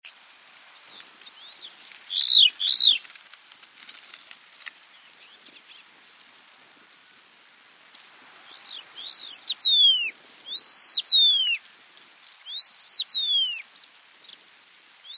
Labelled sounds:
Agulhas Long-billed Lark (Certhilauda brevirostris)
- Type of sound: call, song
- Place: De Hoop Nature Reserve, South Africa
- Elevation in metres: 100
- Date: 2010-07-23 16:12